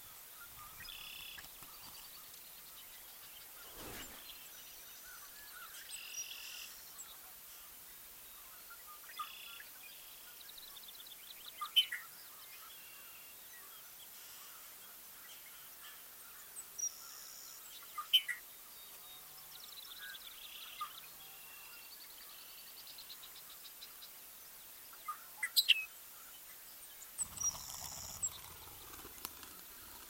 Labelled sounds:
Bobolink (Dolichonyx oryzivorus)
- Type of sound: song